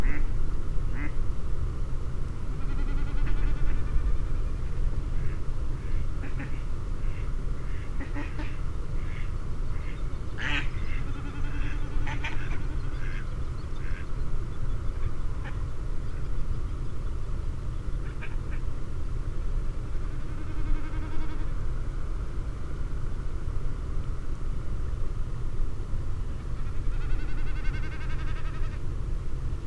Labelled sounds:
Common Snipe (Gallinago gallinago)
- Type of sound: flight call
- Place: Dervaig, Argyll and Bute, United Kingdom
- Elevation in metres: 0
- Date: 2009-04-27 21:56